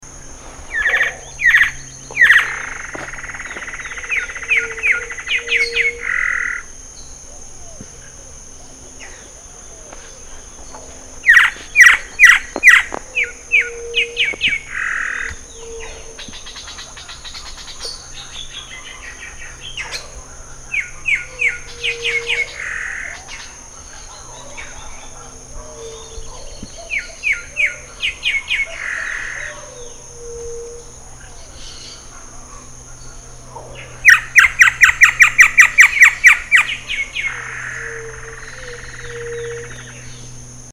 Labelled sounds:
Great Antshrike (Taraba major)
- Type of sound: call
- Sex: male
- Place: Nossa Senhora do Livramento, Mato Grosso, Brazil
- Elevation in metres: 130
- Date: 2014-03-28 08:00